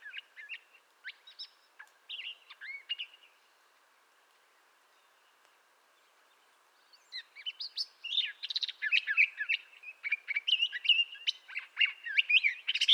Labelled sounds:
Curve-billed Thrasher (Toxostoma curvirostre)